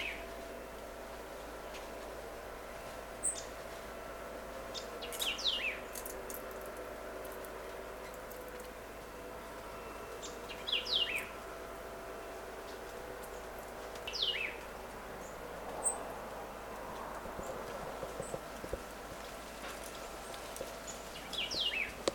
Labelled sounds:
White-eyed Vireo (Vireo griseus)
- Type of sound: call